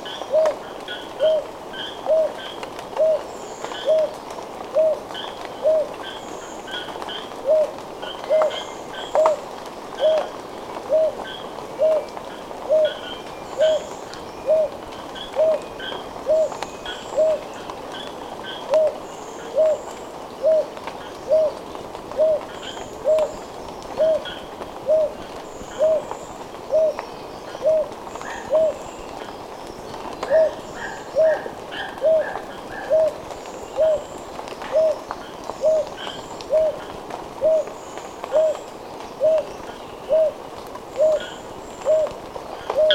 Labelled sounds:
Bronze Ground Dove (Pampusana beccarii)
- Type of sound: song